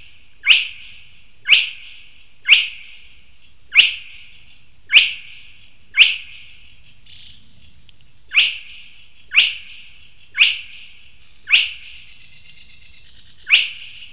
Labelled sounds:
Spotted Crake (Porzana porzana)
- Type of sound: song